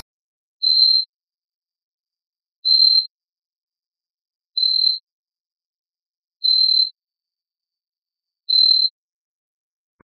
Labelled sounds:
False jumping bush cricket (Hapithus luteolira)
- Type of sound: calling song
- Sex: male
- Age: adult
- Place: Whiteville, Columbus, North Carolina, United States
- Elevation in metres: 20
- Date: 2000-10-21 06:30